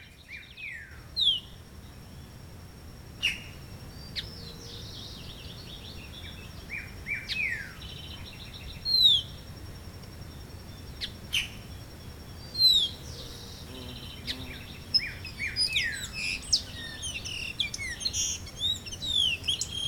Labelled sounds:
Greyish Baywing (Agelaioides badius)
- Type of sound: call, song
- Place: Victoria, Entre Ríos, Argentina
- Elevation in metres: 10
- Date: 2021-10-30 10:30